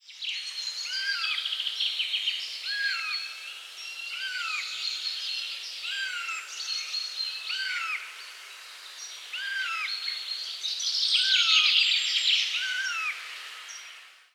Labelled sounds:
Eurasian Jay (Garrulus glandarius)
- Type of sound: call
- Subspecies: glandarius
- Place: Vaals, Vaals, Limburg, Netherlands
- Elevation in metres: 280
- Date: 2015-03-07 10:30
- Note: 3 individuals, possibly imitating nearby Middle Spotted Woodpecker?